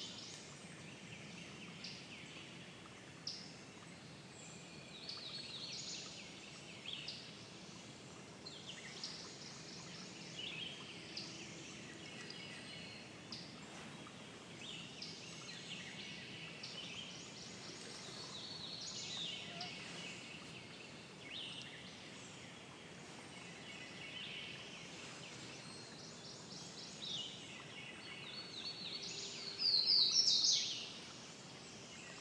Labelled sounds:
Swainson's Warbler (Limnothlypis swainsonii)
- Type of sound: song